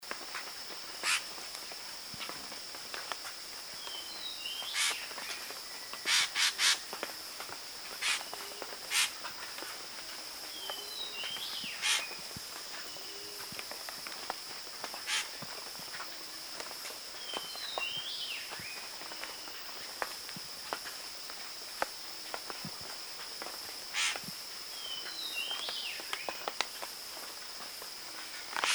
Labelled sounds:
Red-throated Ant Tanager (Habia fuscicauda)
- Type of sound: call
- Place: Cockscomb Basin Jaguar Preserve, Dangriga Prov., Belize
- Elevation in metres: 70
- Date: 1994-03-16